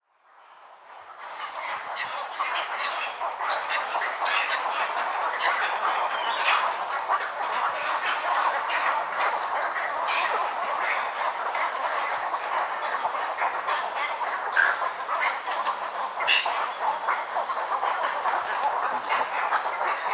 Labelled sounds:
Western Cattle Egret (Bubulcus ibis)
- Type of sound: alarm call, call, flight call
- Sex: female, male
- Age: adult, juvenile
- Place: Reserva San Fransisco, Torti, Panama
- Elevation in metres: 90
- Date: 2023-12-24 17:17
- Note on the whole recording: Large roosting place of about 200 Cattle Egrets